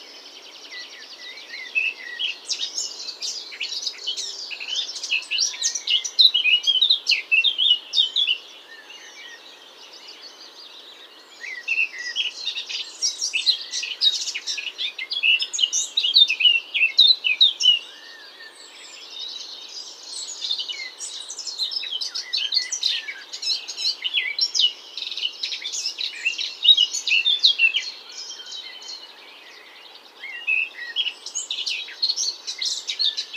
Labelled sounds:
Eurasian Blackcap (Sylvia atricapilla)
- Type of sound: song
- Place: Barchem, Lochem, Gelderland, Netherlands
- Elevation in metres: 20
- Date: 2020-05-01 07:00